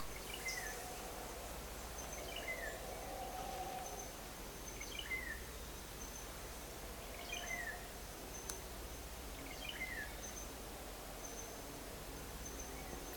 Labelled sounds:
White-bellied Wren (Uropsila leucogastra)
- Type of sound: call
- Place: Tikal National Park, old airstrip, Peten, Guatemala
- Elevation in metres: 240
- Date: 2016-12-18 07:00